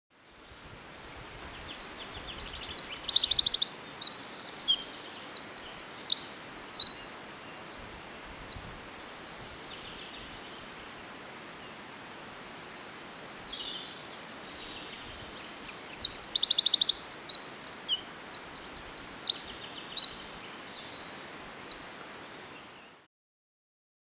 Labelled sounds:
Eurasian Wren (Troglodytes troglodytes)
- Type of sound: song
- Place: Teignbridge District (near Bovey Tracey), Devon, England, United Kingdom
- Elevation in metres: 280
- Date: 2017-03-11 07:00